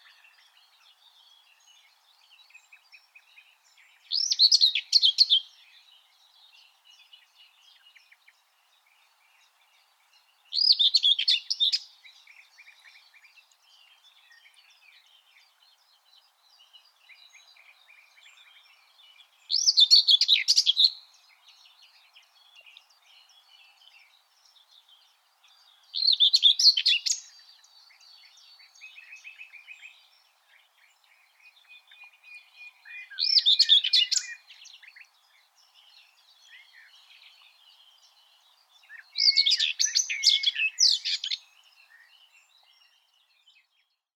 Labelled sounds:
Common Whitethroat (Curruca communis)
- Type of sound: song